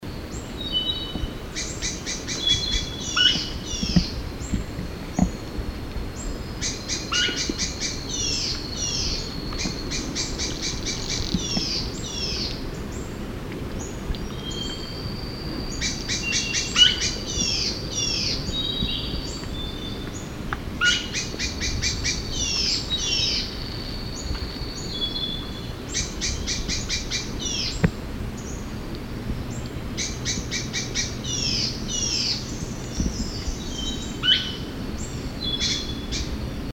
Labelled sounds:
El Oro Tapaculo (Scytalopus robbinsi)
- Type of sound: call
- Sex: female
- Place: El Oro: Reserva Buenaventura 9 km WNW Piñas, Ecuador
- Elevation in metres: 900
- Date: 1991-11-16 06:21
- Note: Collected (ZMUC 80103). Same individual as XC192686. Original tape XXXVIIA 51-59